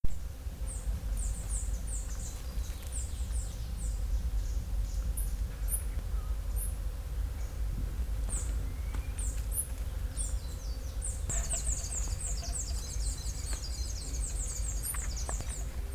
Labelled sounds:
Burnished-buff Tanager (Stilpnia cayana)
- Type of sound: call, song
- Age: adult
- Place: Hidrolândia, Mata do bacuri - Goiás, Brazil
- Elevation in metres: 750
- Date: 2023-06-18 8:09
- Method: in the hand